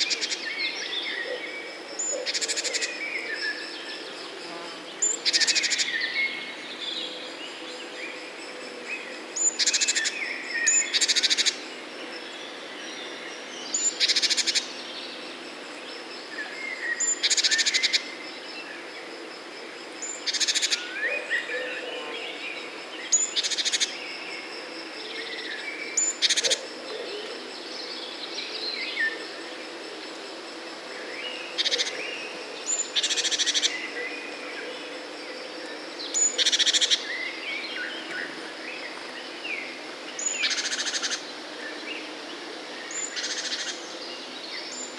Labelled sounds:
Eurasian Blue Tit (Cyanistes caeruleus)
- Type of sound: call